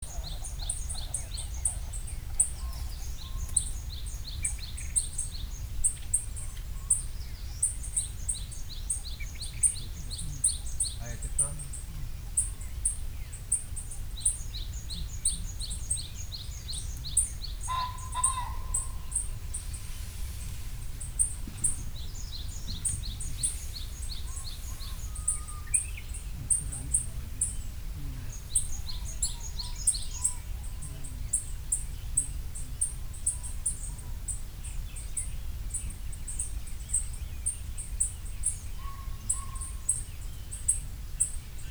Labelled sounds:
Tristram's Bunting (Emberiza tristrami)
- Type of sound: call
- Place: Khasan, Khasanskiy rayon, Primorskiy kray, Russian Federation
- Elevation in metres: 30
- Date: 2015-05-14 10:00